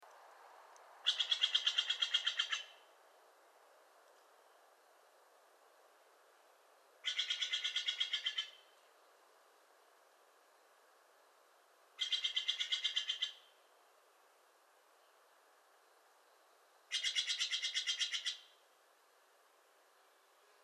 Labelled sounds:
Steller's Jay (Cyanocitta stelleri)
- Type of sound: call
- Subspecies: macrolopha
- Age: adult
- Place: Twilight Campground, Pinaleno Mountains, Graham County, Arizona, United States
- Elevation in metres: 2300
- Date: 2020-06-11 17:30
- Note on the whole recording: different individual (and probably territory) from one just recorded); C. s. diademata of Phillips et al